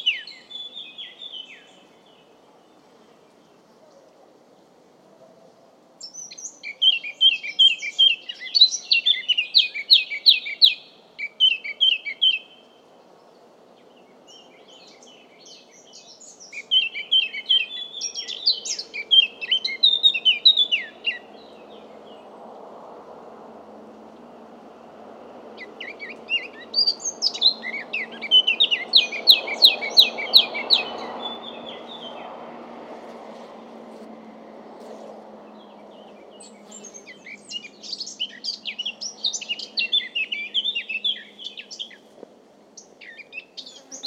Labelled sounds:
Eurasian Blackcap (Sylvia atricapilla)
- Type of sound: song